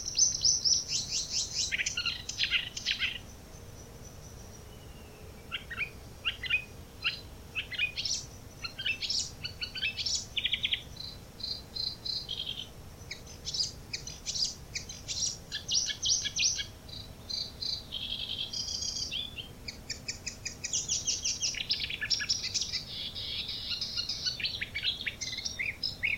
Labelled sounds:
Marsh Warbler (Acrocephalus palustris)
- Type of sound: song